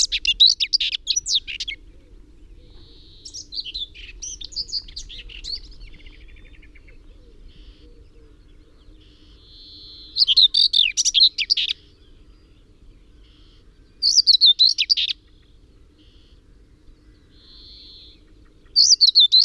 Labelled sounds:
Common Whitethroat (Curruca communis)
- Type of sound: song